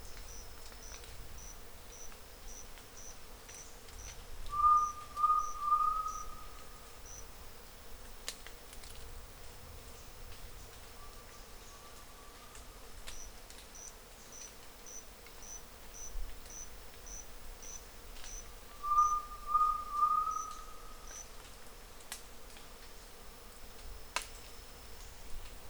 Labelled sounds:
Undulated Tinamou (Crypturellus undulatus)
- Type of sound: song